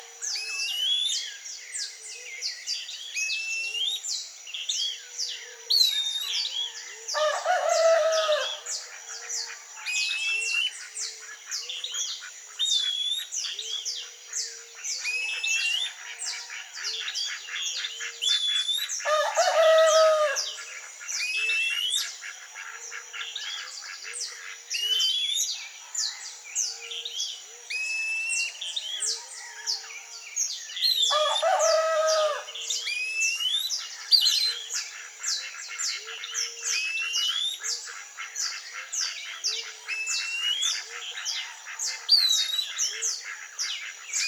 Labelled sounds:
Rusty-margined Flycatcher (Myiozetetes cayanensis)
- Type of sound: call, song
- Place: Mana Dulce, Cundinamarca, Colombia
- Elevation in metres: 380
- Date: 2020-04-04 05:30